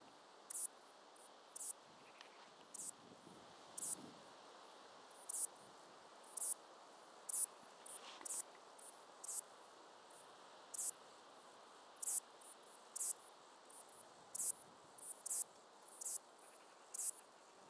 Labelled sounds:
Alpine Saddle-backed Bush-cricket (Ephippiger terrestris)
- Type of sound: calling song
- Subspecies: bormansi
- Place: Arrondissement de Forcalquier (near Saint-Geniez), Alpes-de-Haute-Provence, Provence-Alpes-Côte d'Azur, France
- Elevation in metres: 1000
- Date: 2020-08-03 12:30